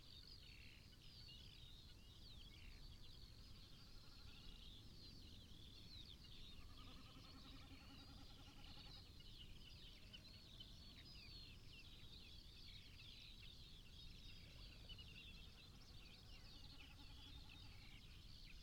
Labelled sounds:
Common Snipe (Gallinago gallinago)